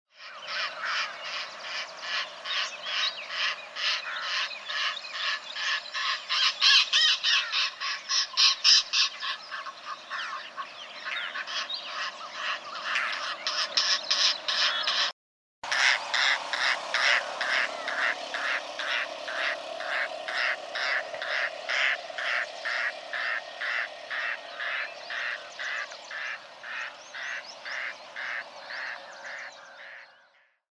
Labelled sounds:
Indian Roller (Coracias benghalensis)
- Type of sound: call
- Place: Rishikesh canal road, India
- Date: 2019-04-20 08:00
- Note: Calls of a bird in flight. Recording unfortunately interrupted by traffic noise